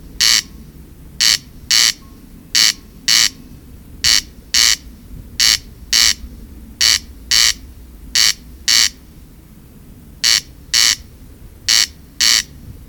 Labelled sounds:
Corn Crake (Crex crex)
- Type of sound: song